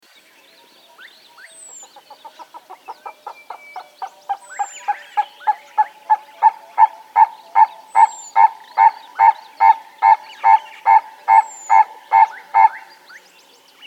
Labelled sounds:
Purple-crested Turaco (Gallirex porphyreolophus)
- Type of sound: song
- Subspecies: porphyreolophus
- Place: Mkhuze Game Reserve, Kwazulu-Natal, South Africa
- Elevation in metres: 120
- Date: 2019-11-05 17:40